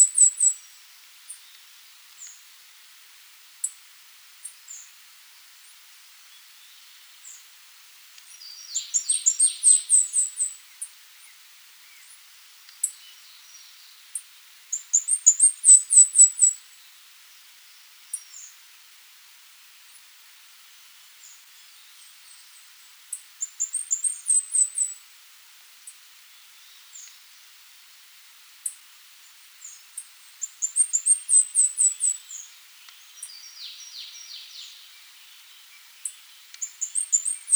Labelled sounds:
Sao Francisco Sparrow (Arremon franciscanus)
- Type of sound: song